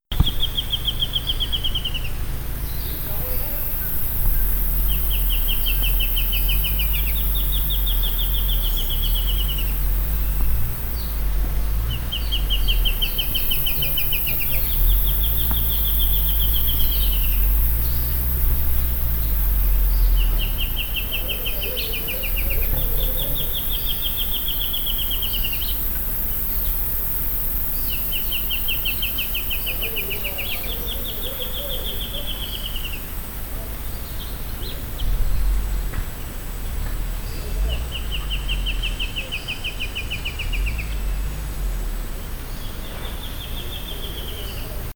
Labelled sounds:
Moustached Antwren (Myrmotherula ignota)
- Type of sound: song
- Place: Pipeline Road, Soberania National Park, Panama
- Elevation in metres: 60
- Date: 2017-03-27 10:51